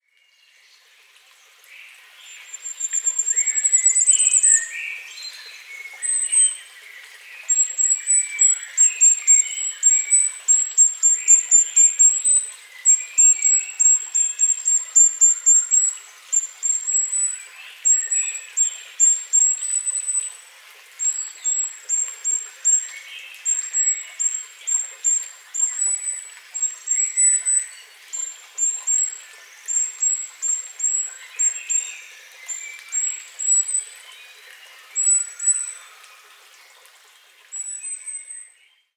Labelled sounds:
Common Firecrest (Regulus ignicapilla)
- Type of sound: call
- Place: Avesa, Verona, Veneto, Italy
- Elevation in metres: 100
- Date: 2019-04-07 07:00